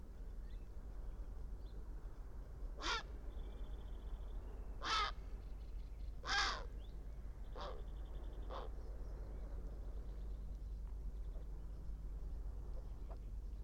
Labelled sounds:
Grey Heron (Ardea cinerea)
- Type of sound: nocturnal flight call
- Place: Tacumshin Lake (East End), County Wexford, Ireland
- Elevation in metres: 0
- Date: 2022-07-09 02:00